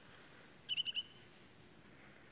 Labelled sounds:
Terek Sandpiper (Xenus cinereus)
- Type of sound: flight call
- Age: juvenile
- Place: Gmina Góra Kalwaria (near Czersk), Powiat otwocki, Mazowieckie, Poland
- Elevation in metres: 90
- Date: 2020-08-13 16:30